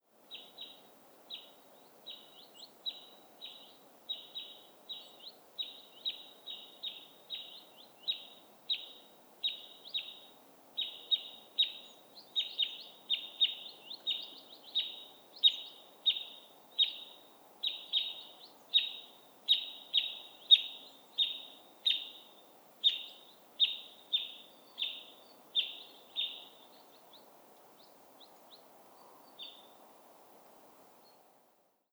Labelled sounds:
Parrot Crossbill (Loxia pytyopsittacus)
- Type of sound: flight call
- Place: Bäcksjön, Umeå, Västerbottens län, Sweden
- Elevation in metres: 70
- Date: 2019-03-26 06:00
- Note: Captured during unattended diurnal recording event